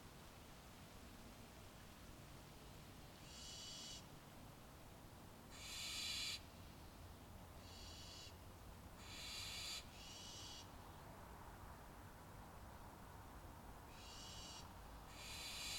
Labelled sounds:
Western Barn Owl (Tyto alba)